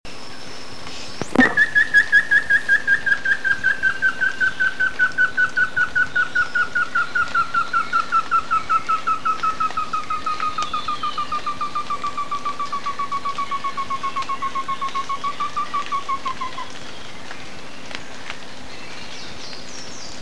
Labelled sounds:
Slaty Bristlefront (Merulaxis ater)
- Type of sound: song
- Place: Parque Estadual Intervales, SP, Brazil